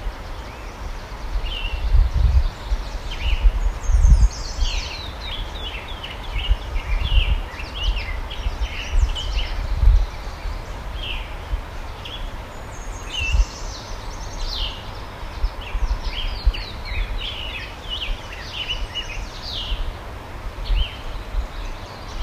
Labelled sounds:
Plumbeous Vireo (Vireo plumbeus)
- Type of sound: song